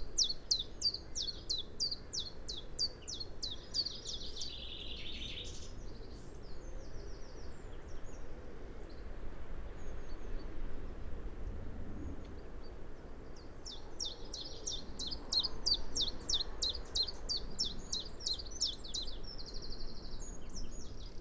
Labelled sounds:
Common Chiffchaff (Phylloscopus collybita)
- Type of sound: song